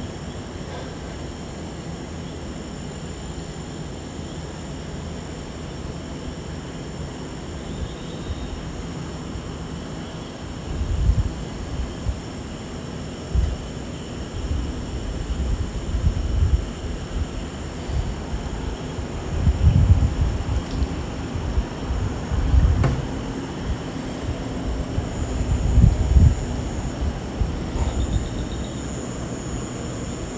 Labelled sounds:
Puerto Rican Red-eyed Frog (Eleutherodactylus antillensis)